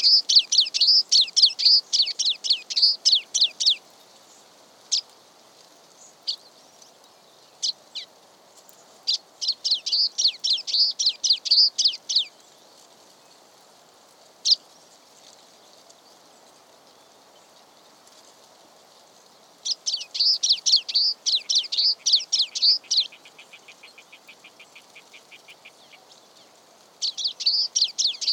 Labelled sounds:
Common Waxbill (Estrilda astrild)